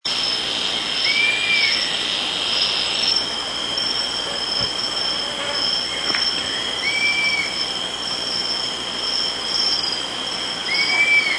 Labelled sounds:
Dusky-capped Flycatcher (Myiarchus tuberculifer)
- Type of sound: song
- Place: Engenho Cachoeira Linda, Barreiros, Pernambuco, Brazil
- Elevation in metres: 80
- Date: 2006-01-28 10:00
- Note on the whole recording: Canopy of forest